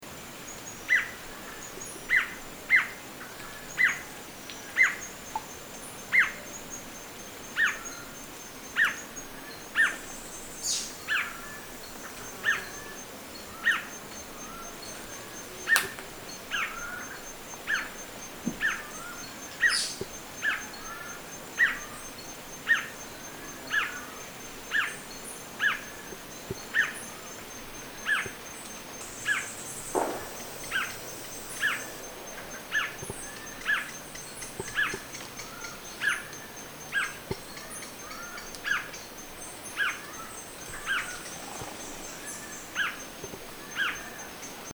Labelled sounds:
Plain Antvireo (Dysithamnus mentalis)
- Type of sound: chamado
- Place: Parque das Trilhas, Guaramiranga-CE, Ceará, Brazil
- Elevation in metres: 880
- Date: 2016-06-19 16:40
- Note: remarks:Macho visualizado; habitat:Mata Úmida; recorder:Sony PCM-M10; microphone:Sennheiser ME-066; volume setting:6.; weather:Ensolarado